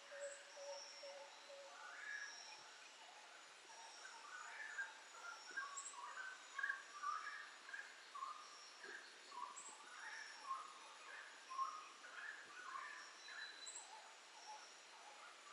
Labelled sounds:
Tawny-bellied Screech Owl (Megascops watsonii)
- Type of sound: song